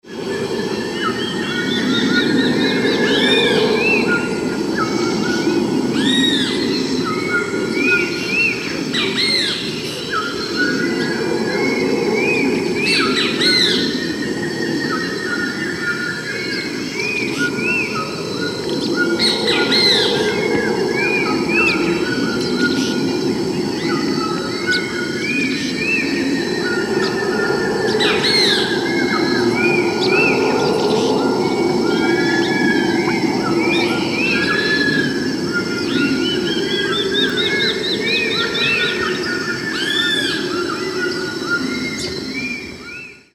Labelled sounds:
Great Kiskadee (Pitangus sulphuratus)
- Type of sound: call
- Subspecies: sulphuratus
- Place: Orellana: Laguna Añangu ('Napo Wildlife Center'), s-bank Río Napo, Ecuador
- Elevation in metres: 230
- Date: 1995-12-13 06:50